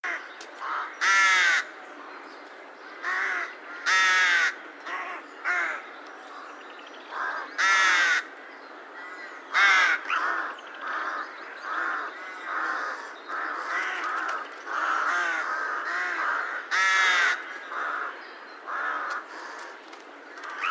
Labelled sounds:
Rook (Corvus frugilegus)
- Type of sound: call
- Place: Bern, Bern, Bern, Switzerland
- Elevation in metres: 500
- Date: 2016-03-29 10:30